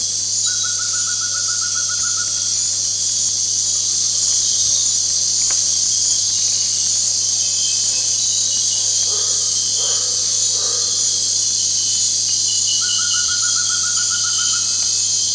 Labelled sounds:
Amazonian Pygmy Owl (Glaucidium hardyi)
- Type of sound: song
- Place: Cocha Cashu Biological Station, Manu National Park, Peru
- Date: 2001-09-30
- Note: Recording (but not sound of interest) edited. series of songs. Habitat: Evergreen lowland forest, Flood plain forest. Ref: CC9B050